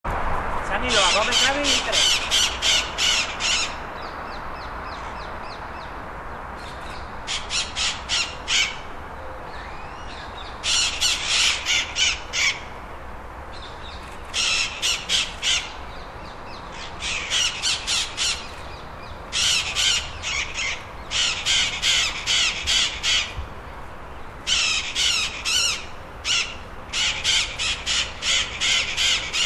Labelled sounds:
Blue-crowned Parakeet (Thectocercus acuticaudatus)
- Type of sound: call
- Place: parque de maría luisa, sevilla, andalucía, Spain
- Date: 2015-01-08